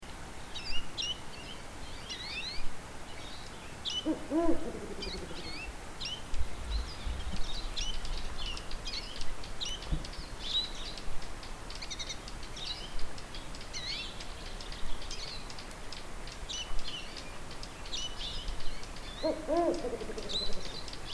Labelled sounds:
Lesser Horned Owl (Bubo magellanicus)
- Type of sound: song
- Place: Valle Challhuaco, Bariloche (PN Nahuel Huapi), Río Negro, Argentina
- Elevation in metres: 1500
- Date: 2012-11-11 20:30
- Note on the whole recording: BLL 360-20 (Table 2). Lopez-Lanus (en prensa) New species of Bubo according to the bioacustic comparative analysis of Lesser Horned Owl (Bubo magellanicus) and other taxa of the Andes with the subspecies Bubo virginianus in America. Hornero